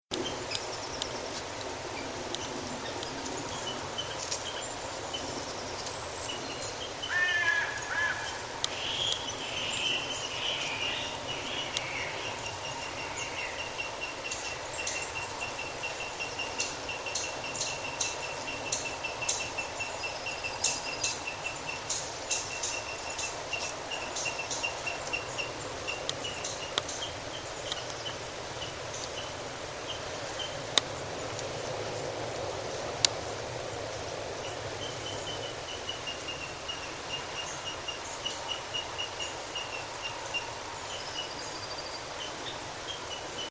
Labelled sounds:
Water Rail (Rallus aquaticus)
- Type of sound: alarm call, call
- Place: La Teste-de-Buch, Gironde, Aquitaine, France
- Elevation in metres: 20
- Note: Oiseau resté invisible. Cris en provenance d'une zone de roseaux Bord du lac de cazaux, berges inondées (type de milieu: forêt partiellement inondées, roseaux et massettes). Râles d'eaux présents